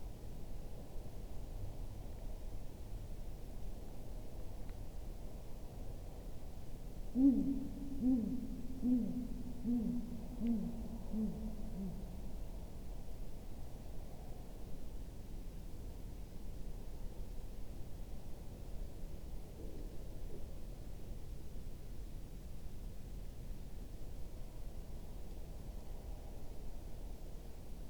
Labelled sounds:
Great Grey Owl (Strix nebulosa)
- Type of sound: song